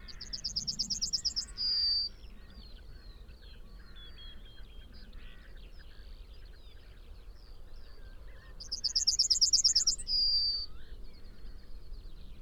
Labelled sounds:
Yellowhammer (Emberiza citrinella)
- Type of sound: song